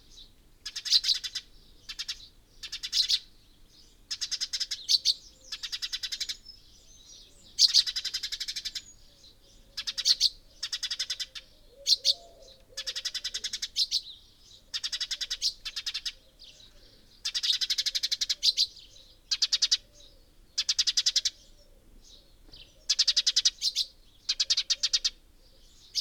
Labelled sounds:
Eurasian Tree Sparrow (Passer montanus)
- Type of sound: call